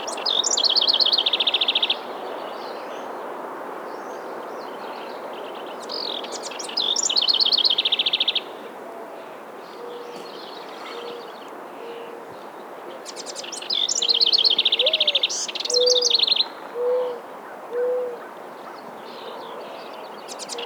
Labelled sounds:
House Wren (Troglodytes aedon)
- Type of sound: song
- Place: Arvada, Jefferson County, Colorado, United States
- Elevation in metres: 1700
- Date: 2014-05-26 06:30
- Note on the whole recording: House Wren was singing from an exposed perch 10m above ground and within 0.5m of a mourning dove. At 1:50 the dove wing whir can be heard as the dove flew off